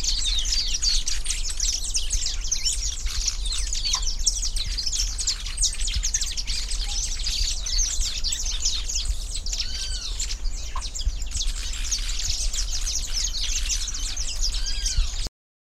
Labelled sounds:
Saffron Finch (Sicalis flaveola)
- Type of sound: song